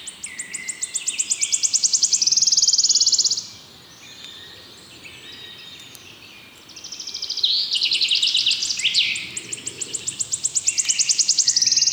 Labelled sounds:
Wood Warbler (Phylloscopus sibilatrix)
- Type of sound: song